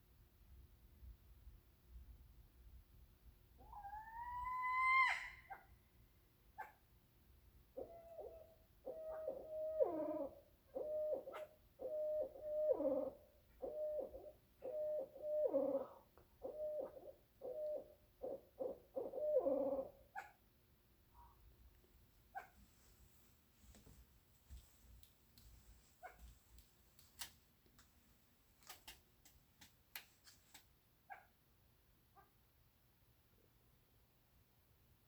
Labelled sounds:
Western Screech Owl (Megascops kennicottii)
- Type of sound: alarm call